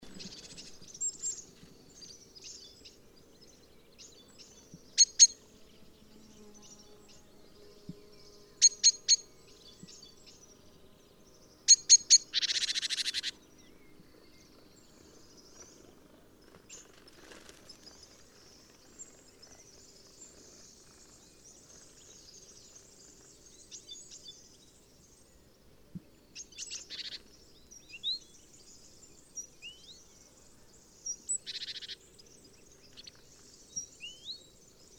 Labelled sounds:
Great Tit (Parus major)
- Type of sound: call
- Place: Serrall de les Espadelles, El Priorat, Catalunya, Spain
- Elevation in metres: 700
- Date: 2019-04-21 08:00